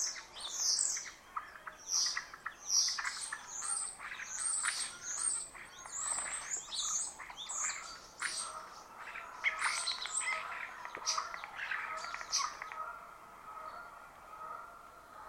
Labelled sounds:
Common Starling (Sturnus vulgaris)
- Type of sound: song